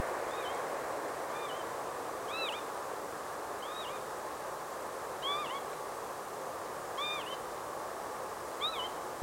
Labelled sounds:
Northern Lapwing (Vanellus vanellus)
- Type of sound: flight call
- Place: Maarn, Utrechtse Heuvelrug, Utrecht, Netherlands
- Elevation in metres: 10
- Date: 2018-03-05 03:00